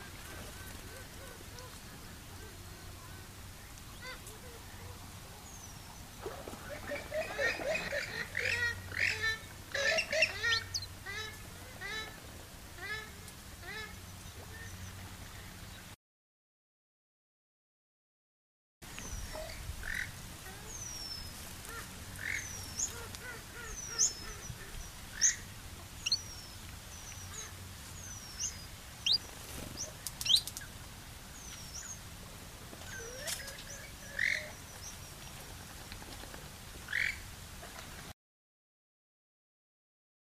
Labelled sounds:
Western Swamphen (Porphyrio porphyrio)
- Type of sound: call